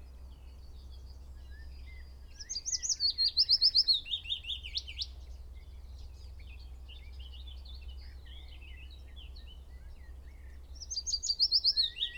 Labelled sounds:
Willow Warbler (Phylloscopus trochilus)
- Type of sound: song